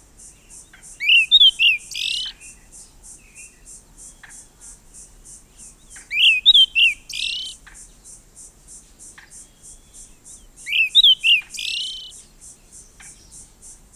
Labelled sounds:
Kurrichane Thrush (Turdus libonyana)
- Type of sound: song